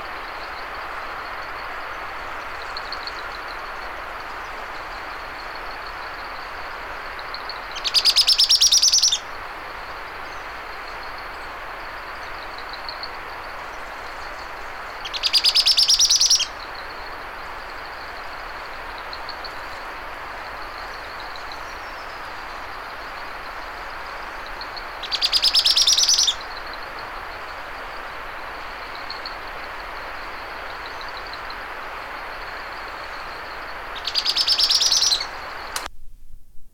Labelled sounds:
Black-throated Thistletail (Asthenes harterti)
- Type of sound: song